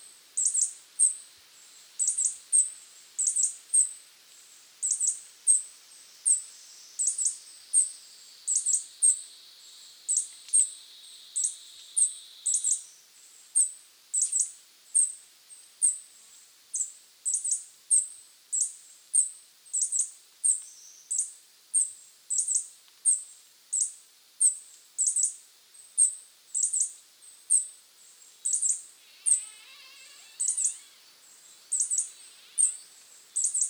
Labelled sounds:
Great-billed Hermit (Phaethornis malaris)